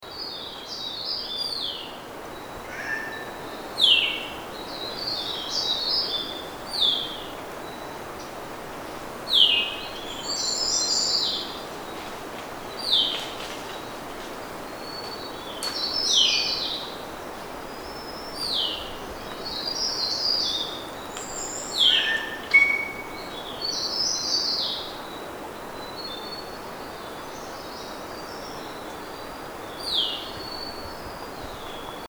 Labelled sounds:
Everett's Thrush (Zoothera everetti)
- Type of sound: call, call in response to playback
- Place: Mount Kinabalu, Sabah, Borneo, Malaysia
- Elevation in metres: 1700
- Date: 2010-09-20 08:00